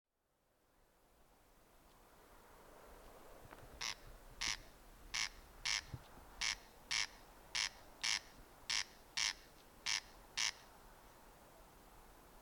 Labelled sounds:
Corn Crake (Crex crex)
- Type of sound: call
- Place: Derrycassan, Ireland
- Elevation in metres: 20
- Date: 2021-07-09 21:30